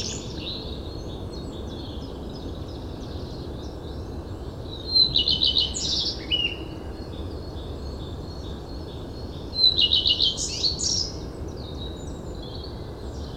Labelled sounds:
Common Redstart (Phoenicurus phoenicurus)
- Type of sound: song